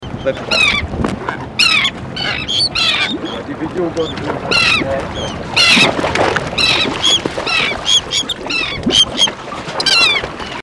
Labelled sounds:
South American Tern (Sterna hirundinacea)
- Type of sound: flight call
- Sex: female, male
- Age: adult
- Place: Penha, Santa Catarina, Brazil
- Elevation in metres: -10
- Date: 2021-08-29 09:30